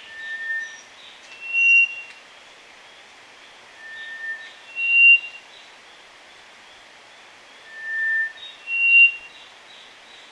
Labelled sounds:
Chestnut-breasted Wren (Cyphorhinus thoracicus)
- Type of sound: song